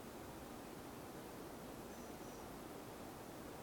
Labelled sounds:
Dunnock (Prunella modularis)
- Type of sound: call, flight call, nocturnal flight call
- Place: Filey, North Yorkshire, United Kingdom
- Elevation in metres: 50
- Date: 2010-10-13 01:13